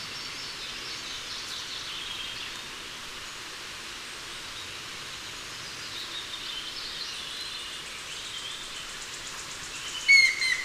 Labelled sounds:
Grey-headed Woodpecker (Picus canus)
- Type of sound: song